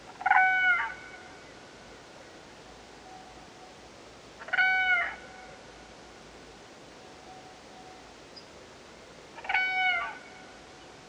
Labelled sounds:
Common Crane (Grus grus)